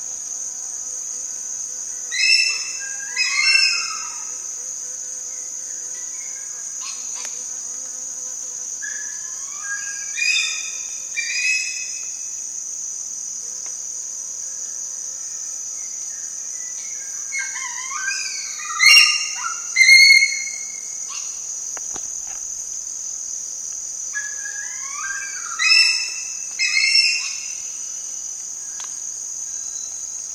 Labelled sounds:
Dusky Megapode (Megapodius freycinet)
- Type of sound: song
- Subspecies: quoyii
- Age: adult
- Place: Weda, Central Halmahera, North Maluku, Indonesia
- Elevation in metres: 80
- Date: 2016-08-07 07:30